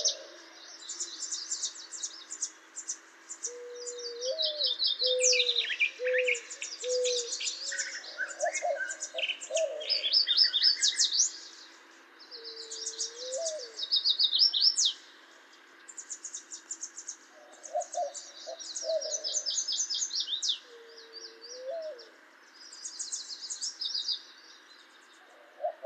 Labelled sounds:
Curve-billed Thrasher (Toxostoma curvirostre)